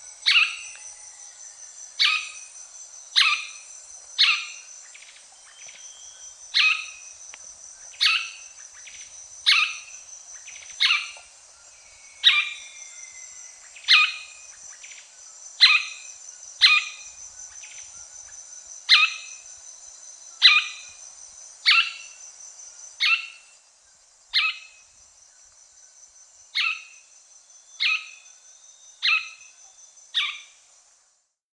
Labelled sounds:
Olive-backed Foliage-gleaner (Automolus infuscatus)
- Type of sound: call